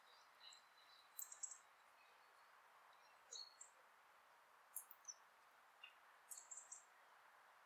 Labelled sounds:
European Robin (Erithacus rubecula)
- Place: Alacantí (near San Vicente del Raspeig), Alicante, Comunidad Valenciana, Spain
- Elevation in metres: 90
- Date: 2021-01-19 17:30
- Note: I think this is a Robin near the start and end of the recording with a Chaffinch call somewhere in the middle? Not sure about the rest though